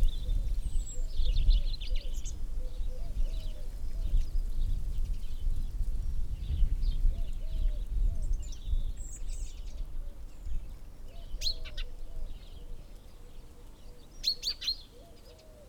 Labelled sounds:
Common Chaffinch (Fringilla coelebs)